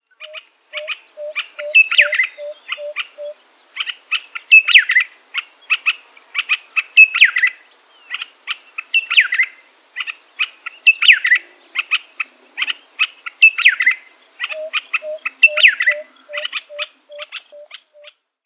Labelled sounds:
African Red-eyed Bulbul (Pycnonotus nigricans)
- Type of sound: alarm call
- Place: JB Marks Local Municipality (near Buffelsvallei), Southern DC, North West, South Africa
- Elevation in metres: 1400
- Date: 2021-01-10 16:00